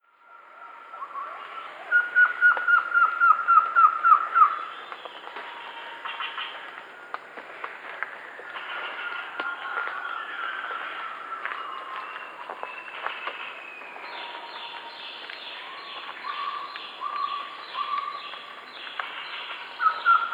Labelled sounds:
Diard's Trogon (Harpactes diardii)
- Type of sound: song
- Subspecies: diardii
- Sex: male
- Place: Rainforest Discovery Centre, Sandakan, Sabah, Malaysia
- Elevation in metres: 50
- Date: 2017-12-23 07:46